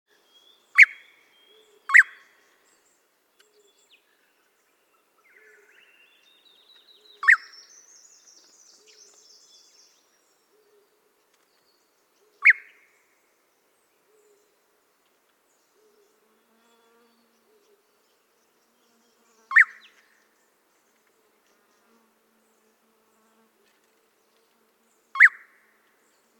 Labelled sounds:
Grey Shrikethrush (Colluricincla harmonica)
- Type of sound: call
- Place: Mountain Valley, Winterbrook Falls Forest Reserve, Tas, Australia
- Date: 2012-01-06 19:38